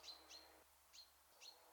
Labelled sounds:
Common Chaffinch (Fringilla coelebs)
- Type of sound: call
- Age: adult
- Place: Noyelles-sur-Mer, Somme, Hauts-de-France, France
- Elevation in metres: 10
- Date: 2020-11-04 17:41